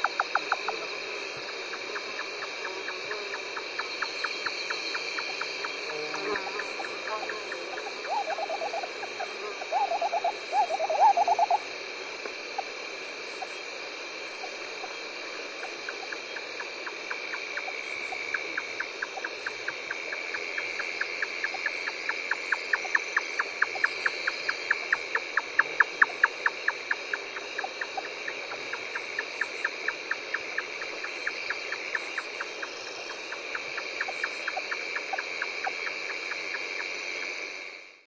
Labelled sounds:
Swamp Nightjar (Caprimulgus natalensis)
- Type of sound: song